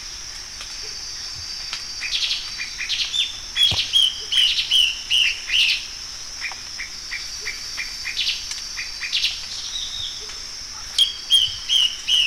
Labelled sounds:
Yellow-browed Antbird (Hypocnemis hypoxantha)
- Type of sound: song